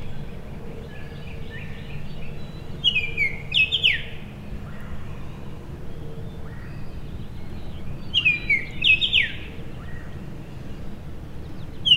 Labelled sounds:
Baltimore Oriole (Icterus galbula)
- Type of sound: song